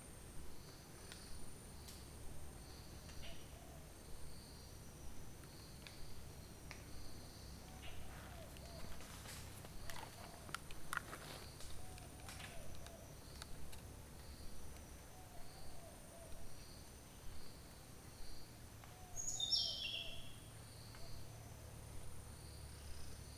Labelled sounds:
Hainan Blue Flycatcher (Cyornis hainanus)
- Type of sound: song